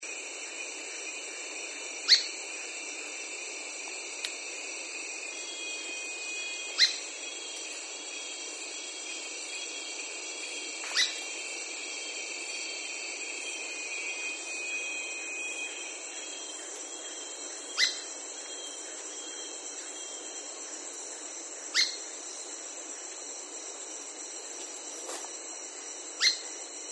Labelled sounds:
Cinnamon-crested Spadebill (Platyrinchus saturatus)
- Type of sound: call
- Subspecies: pallidiventris
- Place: PN da Amazônia, PA, Brazil
- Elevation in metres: 90
- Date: 2010-10-01 10:27